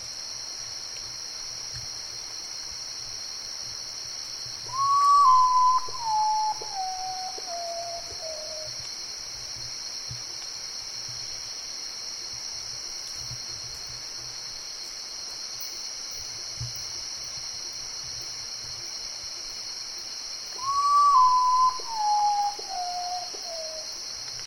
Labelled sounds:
Common Potoo (Nyctibius griseus)
- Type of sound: song